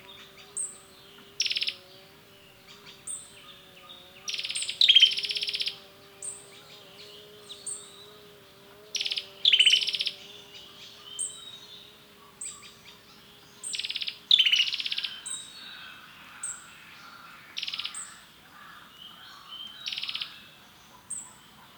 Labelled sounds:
Dark-necked Tailorbird (Orthotomus atrogularis)
- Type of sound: duet, song
- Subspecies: nitidus
- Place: Bang Kachao, Samut Prakan, Thailand
- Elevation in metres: 0
- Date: 2016-07-21 10:20